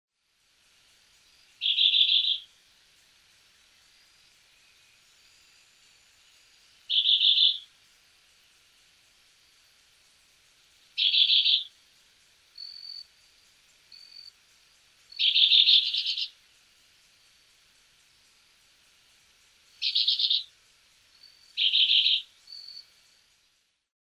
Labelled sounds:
Chestnut-bellied Euphonia (Euphonia pectoralis)
- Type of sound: song
- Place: Yacutinga Lodge, Andresito, Misiones, Argentina
- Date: 2003-03-18